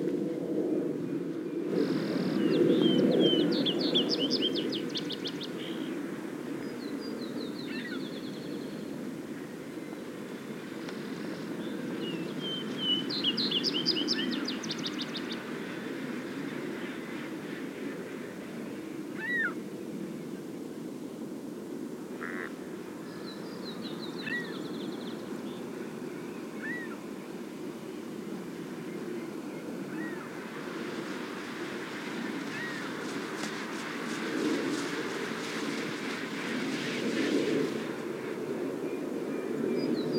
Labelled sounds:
American White Pelican (Pelecanus erythrorhynchos)